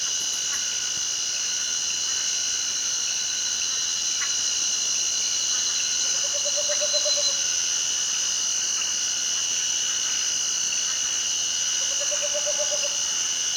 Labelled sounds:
Tropical Screech Owl (Megascops choliba)
- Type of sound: song